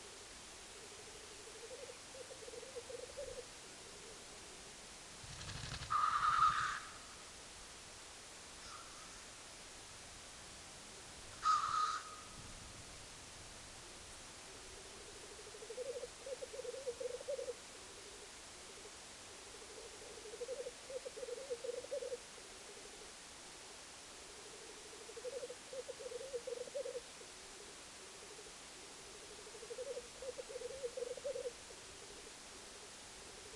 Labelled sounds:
Black Grouse (Lyrurus tetrix)
- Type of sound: song